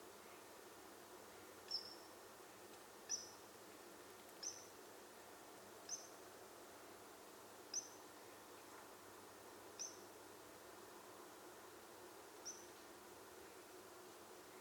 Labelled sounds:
Eurasian Coot (Fulica atra)
- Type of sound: nocturnal flight call
- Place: Coulaines, Sarthe, Pays de la Loire, France
- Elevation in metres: 50
- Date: 2020-05-03 22:30